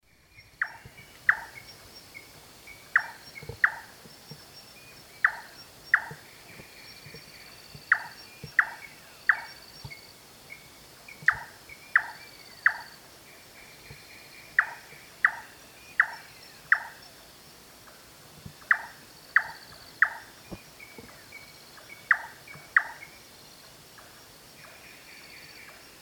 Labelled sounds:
Large-tailed Nightjar (Caprimulgus macrurus)
- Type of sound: song
- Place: Cát Tiên National Park, Tân Phú, Dong Nai, Vietnam
- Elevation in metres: 140
- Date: 2013-02-11 00:00